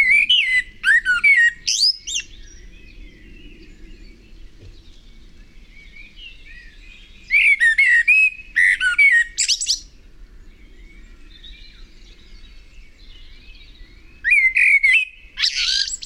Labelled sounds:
Common Blackbird (Turdus merula)
- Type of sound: song